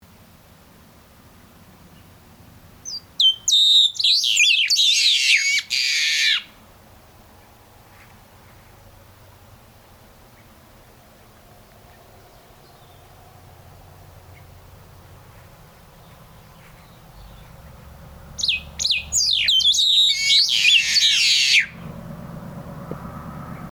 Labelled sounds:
Long-tailed Meadowlark (Leistes loyca)
- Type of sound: song
- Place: Estancia la Ascensión, Lago Buenos Aires, Santa Cruz, Argentina
- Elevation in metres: 220
- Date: 2018-03-20 08:00
- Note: About 10ft away in a bush with another individual a few feet away in the same bush who also sings during the second phrase at 0:18. Was countersinging with numerous other nearby individuals. Same individual as XC410531 and XC410532